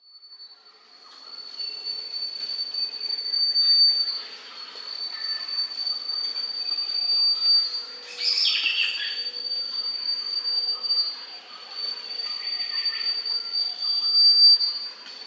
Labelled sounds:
Fernwren (Oreoscopus gutturalis)
- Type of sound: song
- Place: Mt Lewis, Atherton Tableland, Qld, Australia
- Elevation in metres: 1000
- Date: 2017-01-24 08:30